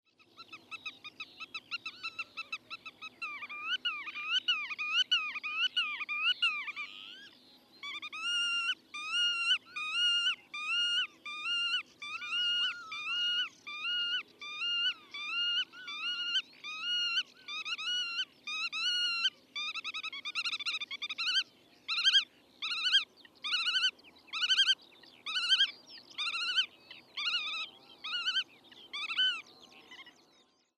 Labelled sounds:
Black-tailed Godwit (Limosa limosa)
- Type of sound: flight call
- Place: Gmina Gródek, Podlaskie Voivodeship, Poland
- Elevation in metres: 160
- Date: 2020-05-23 06:30